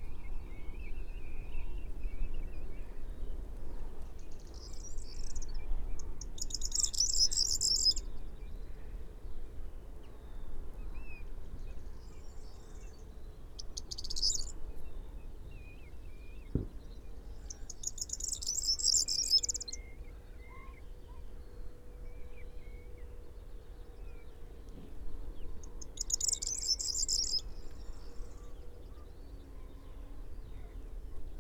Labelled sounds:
Corn Bunting (Emberiza calandra)
- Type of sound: song